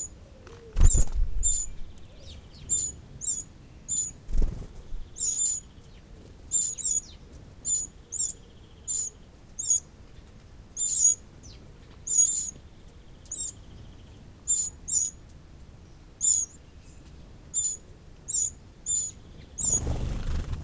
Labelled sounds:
Eurasian Wren (Troglodytes troglodytes)
- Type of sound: call